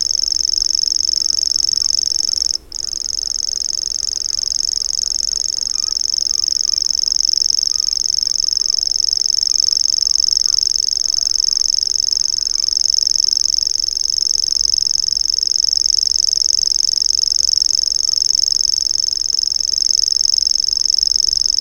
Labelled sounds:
Common Grasshopper Warbler (Locustella naevia)
- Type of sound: song